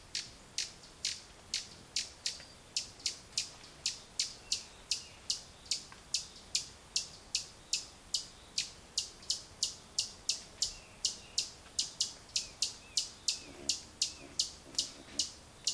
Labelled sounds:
Lesser Violetear (Colibri cyanotus)
- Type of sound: call
- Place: Parque Regional Barbas-Bremen, Filandia, Quindio, Colombia
- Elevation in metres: 1800
- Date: 2007-11-03 11:35